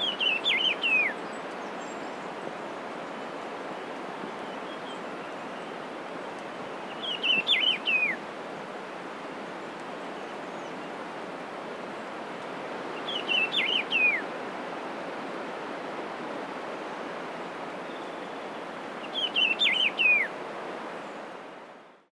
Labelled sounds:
Rufous-browed Peppershrike (Cyclarhis gujanensis)
- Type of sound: song